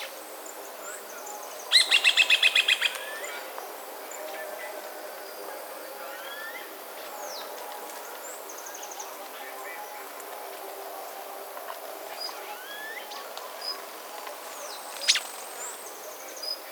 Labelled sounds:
Hispaniolan Woodpecker (Melanerpes striatus)
- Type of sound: call
- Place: Los Limones, Dominican Republic
- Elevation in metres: 280
- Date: 2014-09-30 09:30